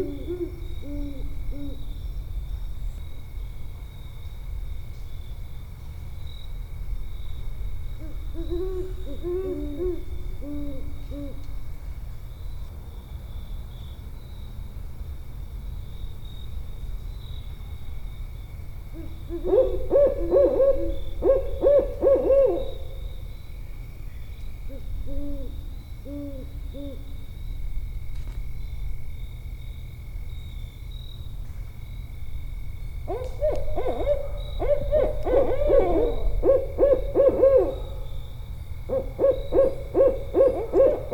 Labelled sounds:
Great Horned Owl (Bubo virginianus)
- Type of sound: call